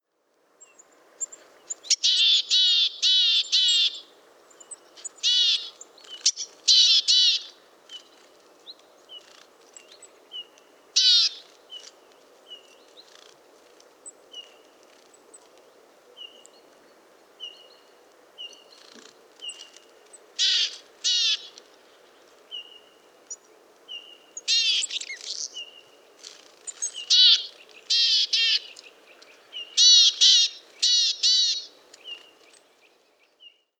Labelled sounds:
Willow Tit (Poecile montanus)
- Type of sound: alarm call, call
- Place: Norra Långsbo, Delsbo, Hälsingland, Sweden
- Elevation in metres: 50
- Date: 2020-12-22 08:59